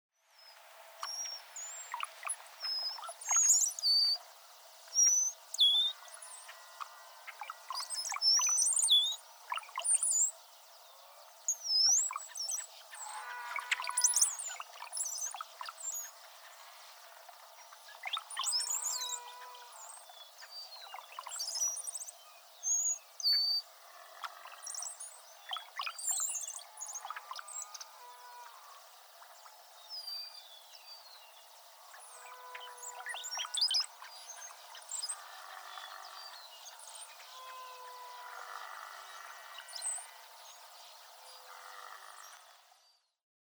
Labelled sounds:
Brown-headed Cowbird (Molothrus ater)
- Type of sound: call, song
- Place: Joe Overstreet Rd, Lake Kissimmee, Osceola County, Florida, United States
- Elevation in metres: 20
- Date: 2013-01-22 08:02